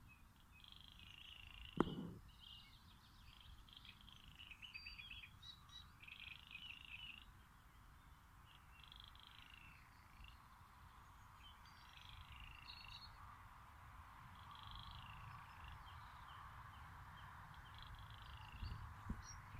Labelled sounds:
Baillon's Crake (Zapornia pusilla)
- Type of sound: call
- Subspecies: intermedia
- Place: Cheseaux-Noréaz, Jura-Nord vaudois, Vaud, Switzerland
- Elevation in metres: 440
- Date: 2019-06-18 21:30